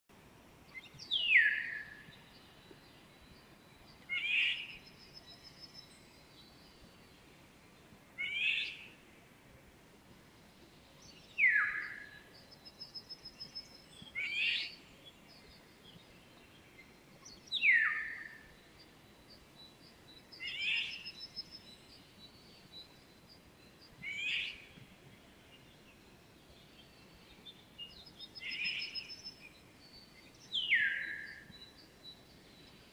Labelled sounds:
Eurasian Golden Oriole (Oriolus oriolus)
- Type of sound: call
- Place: Dahme-Spreewald (near Heidesee), Brandenburg, Germany
- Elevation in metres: 40
- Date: 2016-05-12 05:05